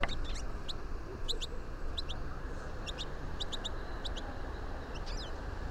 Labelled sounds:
European Goldfinch (Carduelis carduelis)
- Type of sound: flight call
- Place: Jardin de monet, Giverny, Eure, Normandie, France
- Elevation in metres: 10
- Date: 2016-10-02 09:30